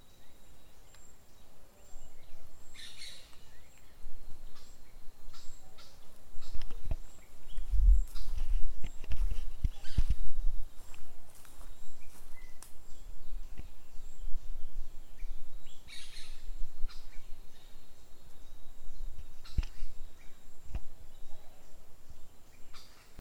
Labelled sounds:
Olive-throated Parakeet (Eupsittula nana)
- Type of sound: call